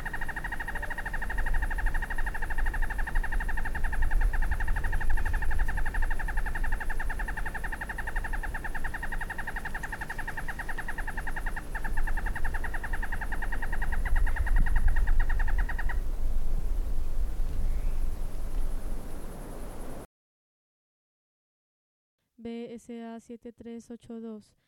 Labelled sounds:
Ash-colored Tapaculo (Myornis senilis)